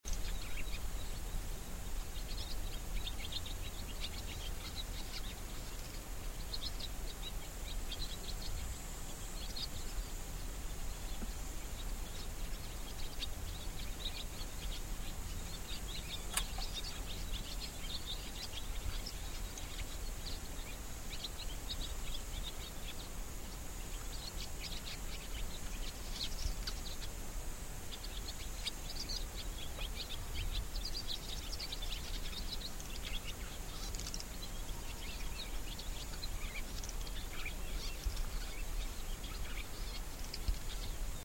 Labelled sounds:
Barn Swallow (Hirundo rustica)
- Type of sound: call
- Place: Graaff-Reinet, Western District, Eastern Cape, South Africa
- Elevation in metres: 1000
- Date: 2016-01-01 10:00